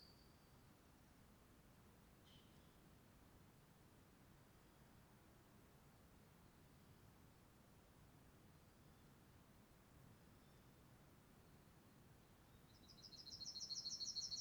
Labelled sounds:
Yellowhammer (Emberiza citrinella)
- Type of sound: song